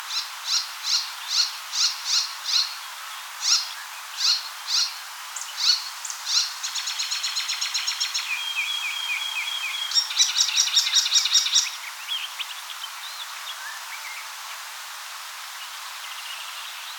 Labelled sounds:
Icterine Warbler (Hippolais icterina)
- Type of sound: song
- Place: Strängnäs Municipality, Södermanland County, Sweden
- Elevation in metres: 20
- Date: 2023-05-30 17:00